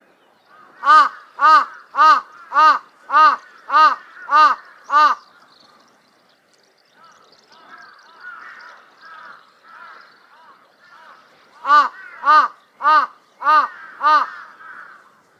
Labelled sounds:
Large-billed Crow (Corvus macrorhynchos)
- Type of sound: call
- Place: Erimo-chō, Hokkaidō, Japan
- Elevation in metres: 50
- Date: 2015-07-04 14:30